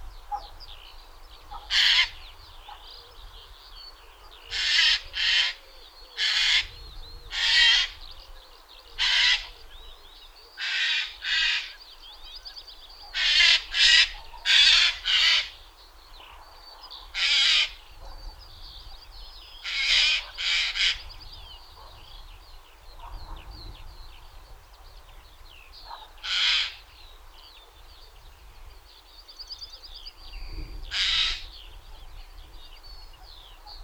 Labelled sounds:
Eurasian Jay (Garrulus glandarius)
- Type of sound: call